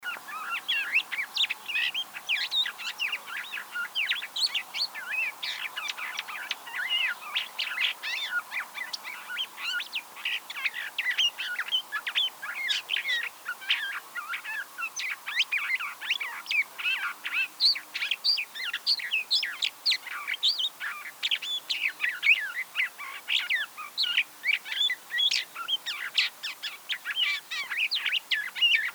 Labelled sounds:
Bendire's Thrasher (Toxostoma bendirei)
- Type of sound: song
- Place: Santa Cruz Flats, Eloy, Pinal County, Arizona, United States
- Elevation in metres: 480
- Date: 2018-01-13 11:13
- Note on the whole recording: Same bird as XC409662, XC409664, XC409667, XC409668